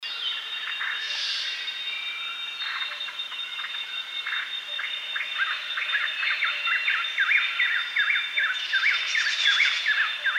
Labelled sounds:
Cabanis's Greenbul (Phyllastrephus cabanisi)
- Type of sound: song
- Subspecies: sucosus
- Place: Zimmerman Plot, Kakamega Forest, Kenya
- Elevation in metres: 1600
- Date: 2018-11-23 06:48
- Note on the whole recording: [Thanks to James Bradly for confirming identification]